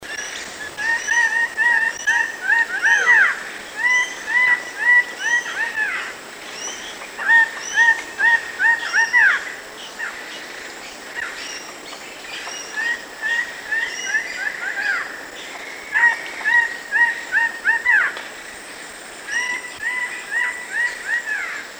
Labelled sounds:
Mouse-colored Antshrike (Thamnophilus murinus)
- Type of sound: call, song
- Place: São Gabriel da Cachoeira, Amazonas, Brazil
- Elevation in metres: 70
- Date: 1998-12-17 10:40
- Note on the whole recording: right bank of rio Negro - terra firme forest - several birds - one was feeding another - family group?